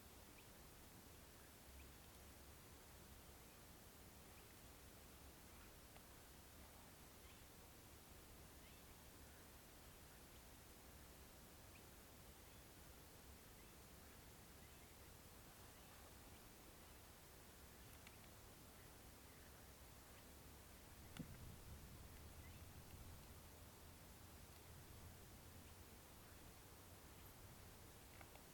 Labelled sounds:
Spotted Crake (Porzana porzana)
- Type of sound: song